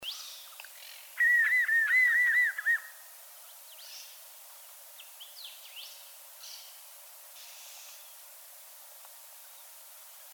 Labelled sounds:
Chaco Puffbird (Nystalus striatipectus)
- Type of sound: song
- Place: Agua Blanca, Santa Cruz, Bolivia
- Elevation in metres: 500
- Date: 2001-09-25 11:00
- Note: Natural song duet from two of three birds perched about 2m up in dense chaco woodland. Overcast and remarkably cool weather